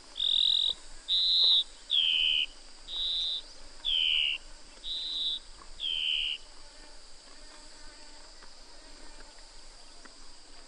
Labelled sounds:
Rufous-rumped Lark (Pinarocorys erythropygia)
- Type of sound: song